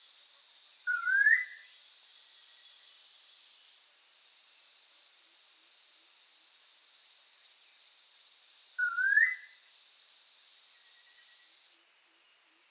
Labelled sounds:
Blue-naped Pitta (Hydrornis nipalensis)
- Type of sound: song